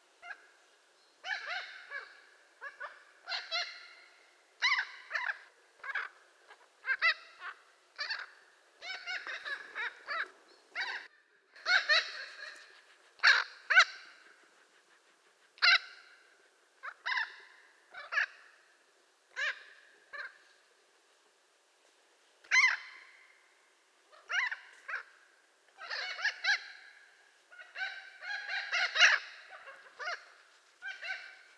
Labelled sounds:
Thick-billed Parrot (Rhynchopsitta pachyrhyncha)
- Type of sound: call